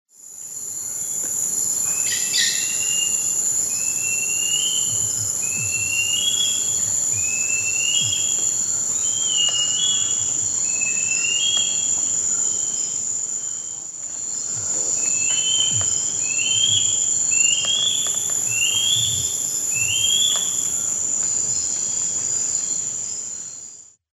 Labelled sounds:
Semiplumbeous Hawk (Leucopternis semiplumbeus)
- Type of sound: song
- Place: Esmeraldas: San Miguel, Río Cayapas, Ecuador
- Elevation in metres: 70
- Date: 1996-12-13
- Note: Moore et al. 2013: Bird Sounds of Ecuador DVD Same bird as previous cut. Intervals shortened